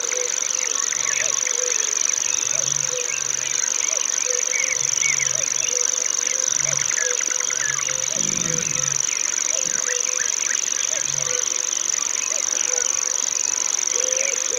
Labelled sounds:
Common Grasshopper Warbler (Locustella naevia)
- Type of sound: song
- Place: Białowieża, Podlaskie Voivodeship, Poland
- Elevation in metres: 150
- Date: 2011-05-26 07:00